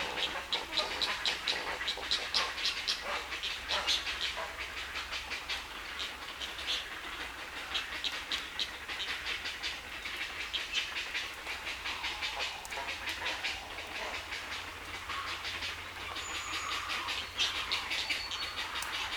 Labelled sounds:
Grey Heron (Ardea cinerea)